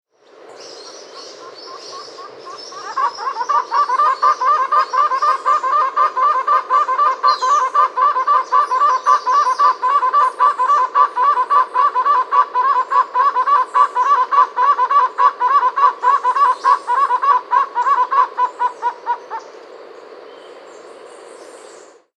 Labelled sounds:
Prong-billed Barbet (Semnornis frantzii)
- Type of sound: duet
- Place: Tapantí NP, Cartago, Costa Rica
- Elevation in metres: 1250
- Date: 2010-03-17 08:25